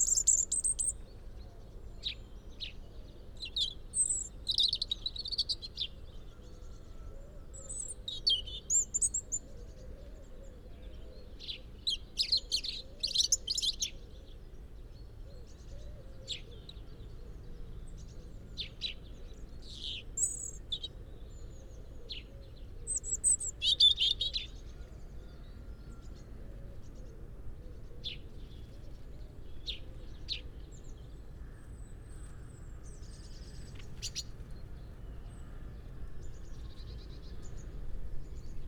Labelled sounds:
European Robin (Erithacus rubecula)
- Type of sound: song